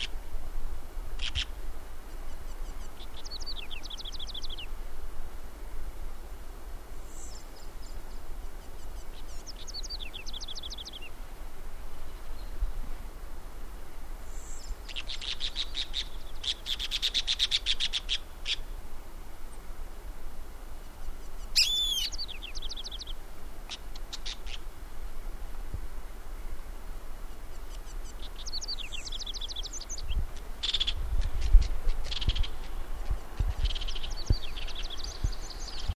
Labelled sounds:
Striated Earthcreeper (Geocerthia serrana)
- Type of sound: call